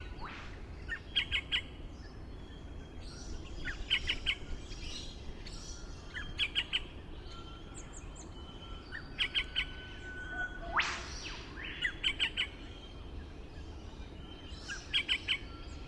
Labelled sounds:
Pale-headed Rosella (Platycercus adscitus)
- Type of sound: call
- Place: Moggill State Forest, Australia
- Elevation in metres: 200
- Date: 2011-08-04